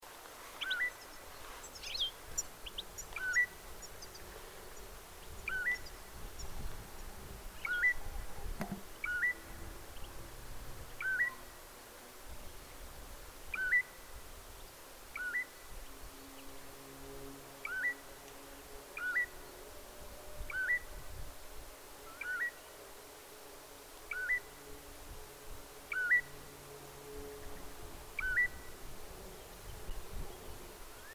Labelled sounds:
Great Grey Shrike (Lanius excubitor)
- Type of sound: call allarm
- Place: Meadows near Janówek near Narew River (Łąki koło Janówka nad Narwią), Poland
- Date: 2010-04-11 14:00